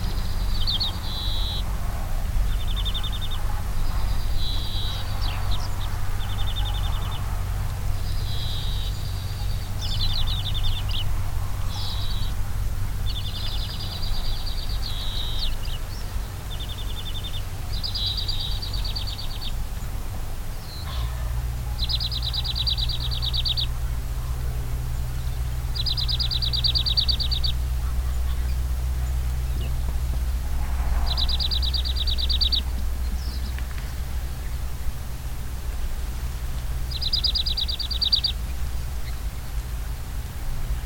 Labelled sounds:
Pink-billed Lark (Spizocorys conirostris)
- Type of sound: flight call, song
- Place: Molemole Local Municipality (near Morowe), Central, Limpopo, South Africa
- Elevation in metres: 1100
- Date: 2009-04-16 09:00